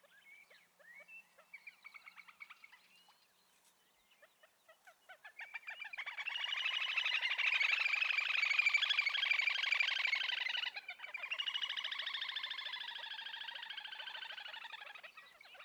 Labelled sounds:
Little Grebe (Tachybaptus ruficollis)
- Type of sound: song